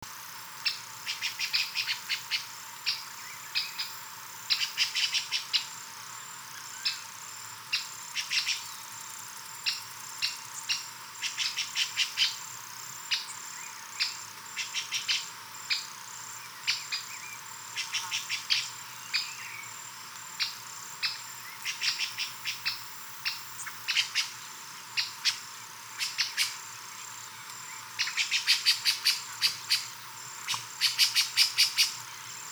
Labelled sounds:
Straight-billed Woodcreeper (Dendroplex picus)
- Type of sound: call
- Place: PE-035 (near Itapissuma), Itapissuma, Pernambuco, Brazil
- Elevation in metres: 10
- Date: 2020-10-15 06:30